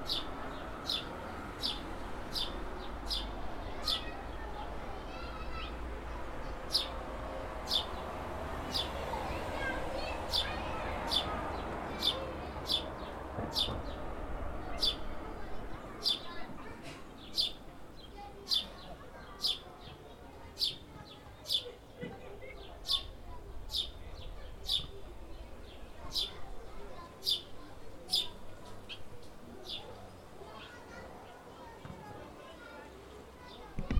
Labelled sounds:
House Sparrow (Passer domesticus)
- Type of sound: call